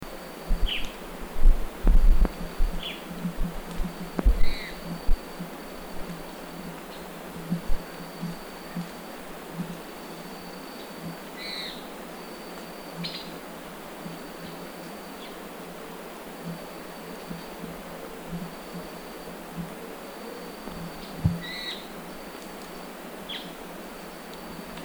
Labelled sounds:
Variable Oriole (Icterus pyrrhopterus)
- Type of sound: mimic
- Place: Araraquara, São Paulo, Brazil
- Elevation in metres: 600
- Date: 2012-06-21 07:00